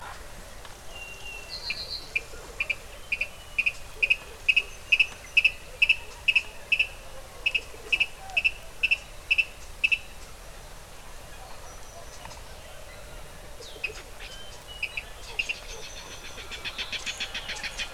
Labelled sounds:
Virginia Rail (Rallus limicola)
- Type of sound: song
- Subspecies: friedmanni